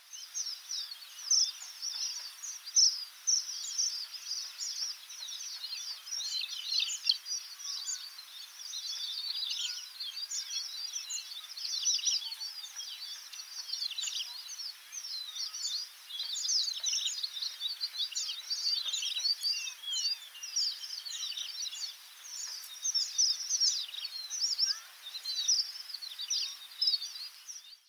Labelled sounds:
Red Avadavat (Amandava amandava)
- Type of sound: call
- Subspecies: punicea
- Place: Hat Don Chan, Vientiane Prefecture, Laos
- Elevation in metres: 160
- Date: 2020-05-09 17:30
- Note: Contact calls by small flock in dense grasses